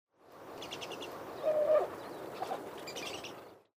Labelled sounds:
White-winged Dove (Zenaida asiatica)
- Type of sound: call
- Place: Davis Mountains State Park, Jeff Davis Co, Texas, United States
- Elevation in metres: 1500
- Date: 2012-04-04 15:26